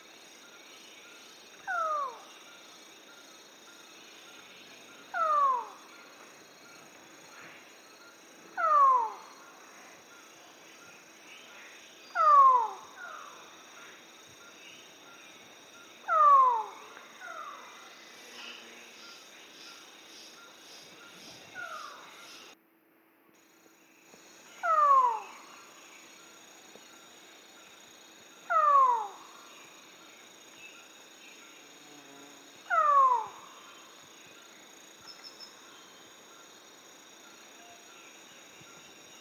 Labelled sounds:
Collared Forest Falcon (Micrastur semitorquatus)